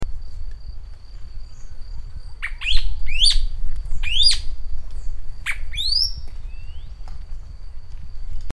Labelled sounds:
Chestnut-capped Piha (Lipaugus weberi)
- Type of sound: call, song
- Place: Finca Costa Rica, Amalfi, Antioquia, Colombia
- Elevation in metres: 1800
- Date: 2008-02-07 09:45
- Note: Same bird. What we hear here are, I think, the 'gluck' call, a song and the 'aggressive cu-whee' call, but forgive me if I am wrong!